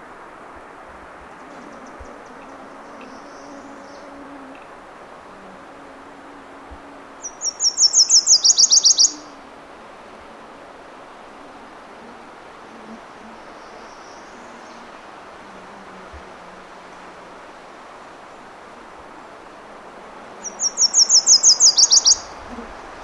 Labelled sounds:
Nashville Warbler (Leiothlypis ruficapilla)
- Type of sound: song